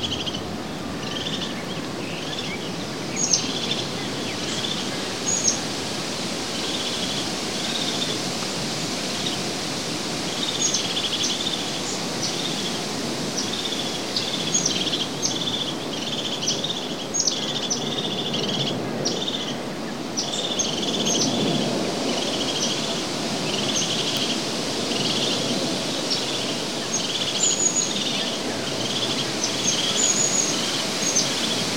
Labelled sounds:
European Crested Tit (Lophophanes cristatus)
- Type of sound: alarm call